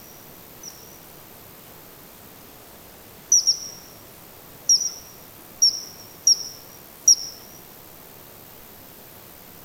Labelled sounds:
Common Kingfisher (Alcedo atthis)
- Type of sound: nocturnal flight call
- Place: Chassey, Côte-d'Or, Bourgogne-Franche-Comté, France
- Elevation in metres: 320
- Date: 2022-08-18 03:59